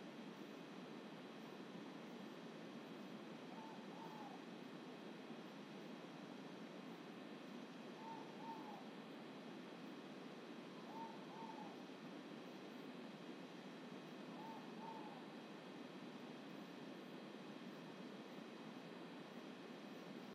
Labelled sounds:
Ivory-breasted Pitta (Pitta maxima)
- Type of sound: song